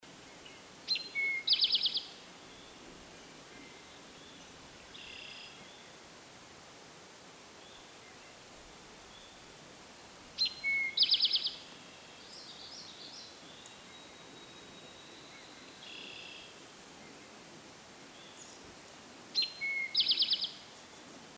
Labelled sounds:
Eastern Towhee (Pipilo erythrophthalmus)
- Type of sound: song
- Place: Draper Twin Lake Park, Oakland County, Michigan, United States
- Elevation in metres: 280
- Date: 2016-04-27 08:30